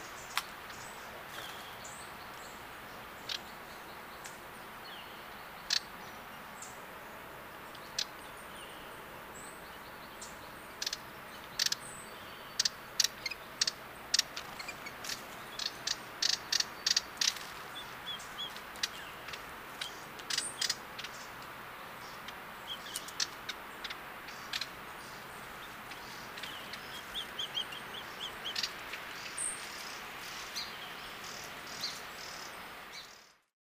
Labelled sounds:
Wrentit (Chamaea fasciata)
- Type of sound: call